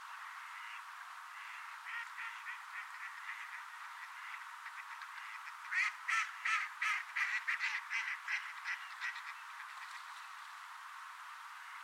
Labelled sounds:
Mallard (Anas platyrhynchos)
- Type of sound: call
- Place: Cobourg, Northumberland County, Ontario, Canada
- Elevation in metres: 70
- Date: 2014-11-23 08:30